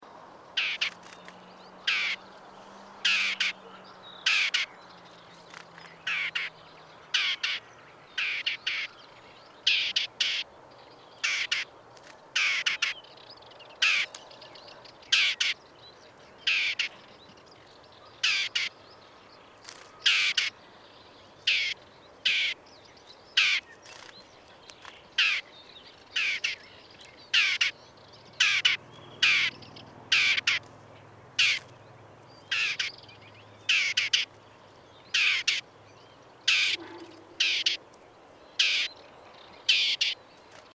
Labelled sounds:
Dartford Warbler (Curruca undata)
- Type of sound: call
- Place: Can Estruc, Esparreguera, Catalunya, Spain
- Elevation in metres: 200
- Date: 2011-04-17 08:29